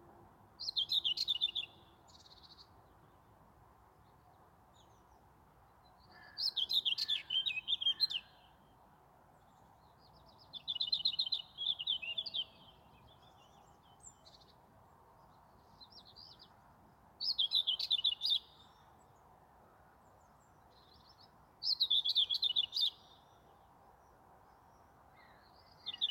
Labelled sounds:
Common Whitethroat (Curruca communis)
- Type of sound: song